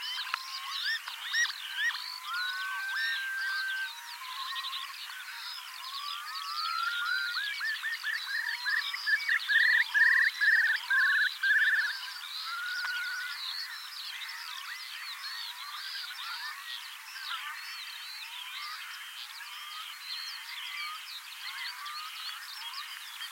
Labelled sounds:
Eurasian Curlew (Numenius arquata)
- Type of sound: call, song
- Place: Haeska, Matsalu National Park, Estonia
- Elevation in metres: 10
- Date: 2016-04-17 06:59